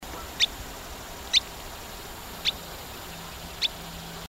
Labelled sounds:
Sanderling (Calidris alba)
- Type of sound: flight call
- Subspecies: rubida
- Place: Rankin Bottoms, White Pine, Tennessee, United States
- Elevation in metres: 300
- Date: 2012-09-04 12:00
- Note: Bird in flight down the edge of the water towards an open area of mudflat